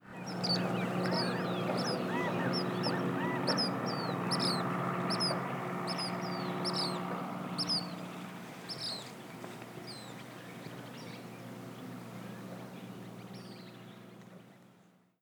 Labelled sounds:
Black Phoebe (Sayornis nigricans)
- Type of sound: flight call, song
- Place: Santa Barbara, California, Inspiration Point Trail, United States
- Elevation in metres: 300
- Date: 2018-04-23 08:30
- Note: Two Black Phoebes in flight singing a duet